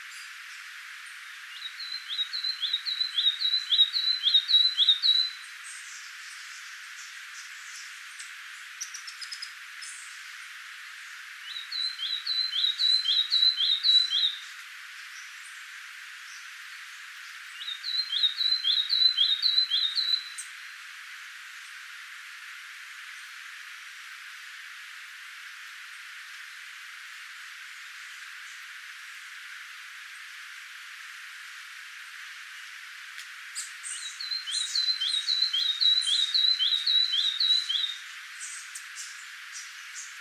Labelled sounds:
Olivaceous Greenlet (Hylophilus olivaceus)
- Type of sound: song
- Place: Copalinga Lodge (Zamora - Zamora Chinchipe), Ecuador
- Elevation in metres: 950
- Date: 2014-12-30 06:30